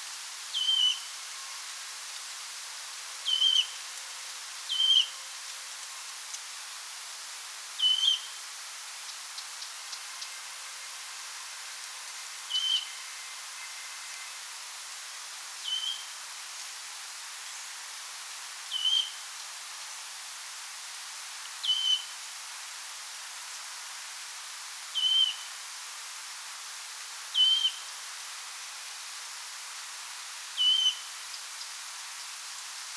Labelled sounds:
Wood Warbler (Phylloscopus sibilatrix)
- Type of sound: call